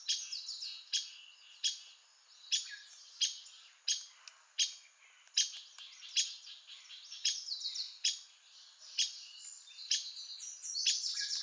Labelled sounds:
Ladder-backed Woodpecker (Dryobates scalaris)
- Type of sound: call